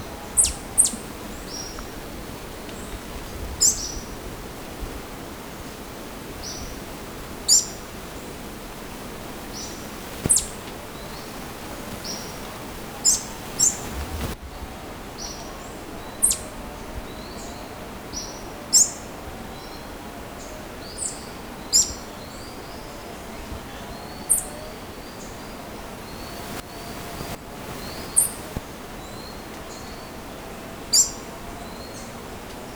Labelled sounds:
Yellow-crested Tanager (Loriotus rufiventer)
- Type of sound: song
- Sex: male
- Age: adult
- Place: Quebrada Mishquiyacu, Moyobamba, San Martin, Peru
- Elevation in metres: 1100
- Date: 2022-11-12 06:30